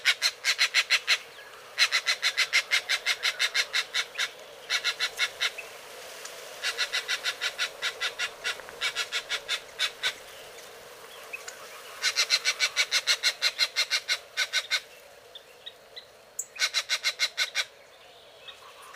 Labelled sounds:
Green Jay (Cyanocorax luxuosus)
- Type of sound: call